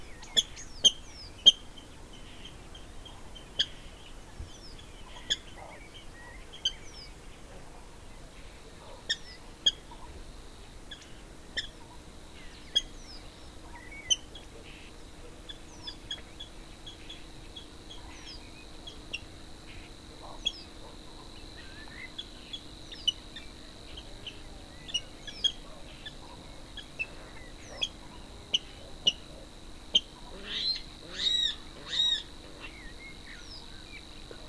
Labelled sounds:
Water Rail (Rallus aquaticus)
- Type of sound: call, song, subsong
- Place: Gmina Żytno (near Pukarzów), Powiat radomszczański, województwo łódzkie, Poland
- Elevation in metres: 220
- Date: 2020-04-18 19:30